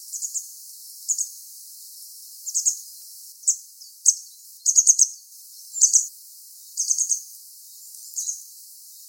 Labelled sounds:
Grey Wagtail (Motacilla cinerea)
- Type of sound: flight call
- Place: Momas, Pyrénées-Atlantiques, Aquitaine, France
- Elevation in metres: 150
- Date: 2014-10-04 12:00